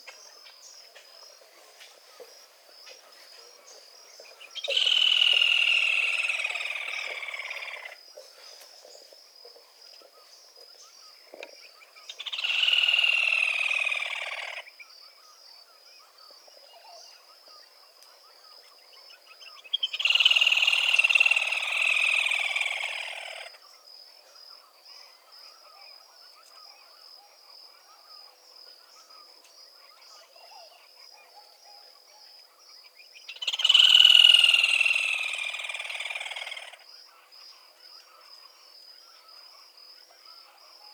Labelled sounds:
Ruddy Crake (Laterallus ruber)
- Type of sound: song
- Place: Campamento La Jungla, Catemaco, Veracruz, Mexico
- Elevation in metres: 360
- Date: 2021-01-10 07:00